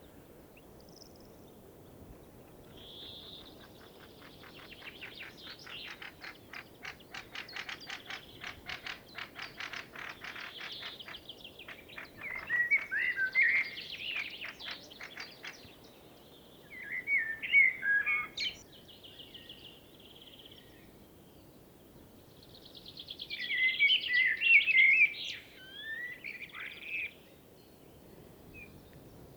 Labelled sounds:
Common Blackbird (Turdus merula)
- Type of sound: song